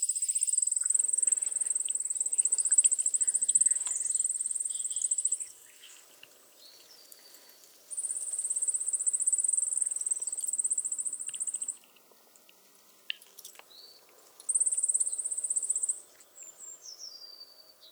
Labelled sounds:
Coal Tit (Periparus ater)
- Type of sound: subsong
- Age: adult
- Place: Brumunddal, Langodden, Furnesfjorden, Norway
- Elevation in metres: 120
- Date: 2022-04-07 12:45
- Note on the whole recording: Uncertain about this, but it reminds me of Coal tit, Periparus ater, or Goldcrest, Regulus regulus ?